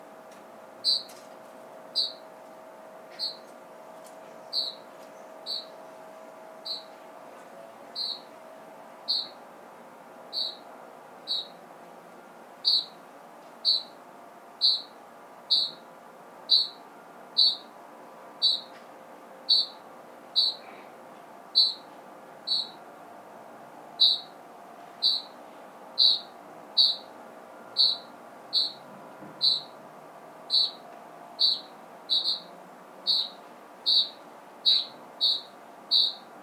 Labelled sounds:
Canyon Wren (Catherpes mexicanus)
- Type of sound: call
- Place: East Loma Alta Drive, Altadena, Los Angeles County, California, United States
- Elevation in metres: 460
- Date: 2019-10-12 10:25